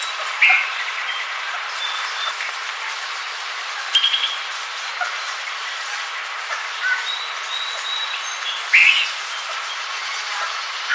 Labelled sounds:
Yellow-breasted Chat (Icteria virens)
- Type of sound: call, song
- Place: Bill Williams River National Wildlife Refuge, Mohave/La Paz Counties, Arizona, United States
- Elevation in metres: 170
- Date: 2015-07-07 07:00